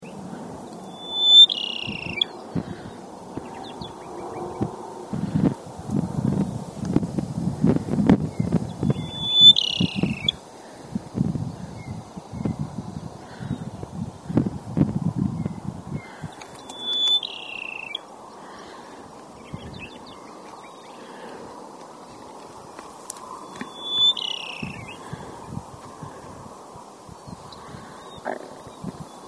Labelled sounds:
African Rock Pipit (Anthus crenatus)
- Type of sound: song
- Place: Leeuberg, Ferreira, Bloem, fontein, Free State, South Africa
- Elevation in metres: 1500
- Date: 2014-10-15 09:00
- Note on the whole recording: male respond to playback